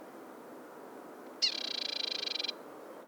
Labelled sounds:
Asian Desert Warbler (Curruca nana)
- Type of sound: call
- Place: Rawiyyah, Dhofar Governorate, Oman
- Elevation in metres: 600
- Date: 2021-11-11 09:00